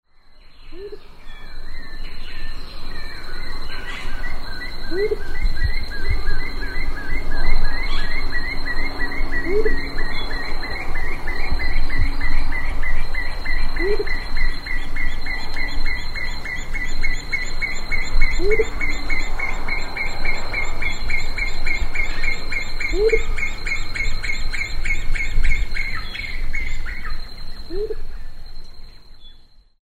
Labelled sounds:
Black-fronted Nunbird (Monasa nigrifrons)
- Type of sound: song
- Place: Brazil Chapada dos Guimarães, Mato Grosso state, Brazil
- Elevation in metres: 700
- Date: 2011-06-08 06:35